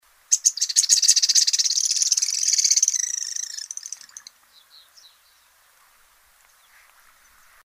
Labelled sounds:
Necklaced Spinetail (Synallaxis stictothorax)
- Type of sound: song
- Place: Chao, Peru
- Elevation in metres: 20
- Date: 2011-01-11